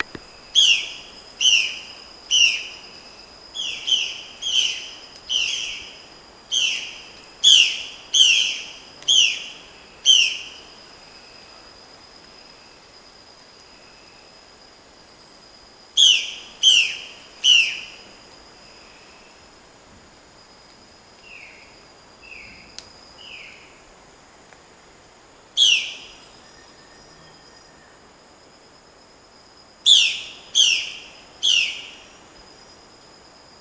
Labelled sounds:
Violaceous Jay (Cyanocorax violaceus)
- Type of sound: call, song
- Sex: male
- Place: Wild Sumaco, Napo, Ecuador
- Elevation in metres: 1500
- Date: 2021-09-15 10:30